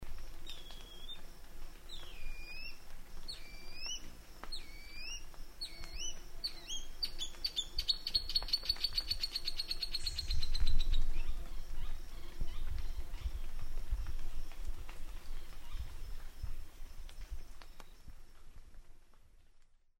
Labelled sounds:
Crescent-chested Puffbird (Malacoptila striata)
- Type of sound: song
- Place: APA Capivari Monos, São Paulo, SP, Brazil
- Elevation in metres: 700
- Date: 2009-11-05 07:30